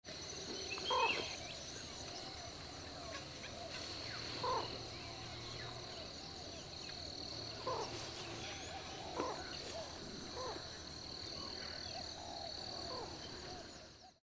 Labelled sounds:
Chinese Pond Heron (Ardeola bacchus)
- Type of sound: flight call
- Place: Tmat Boey, Preah Vihear Province, Cambodia
- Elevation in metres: 70
- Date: 2012-12-29 06:50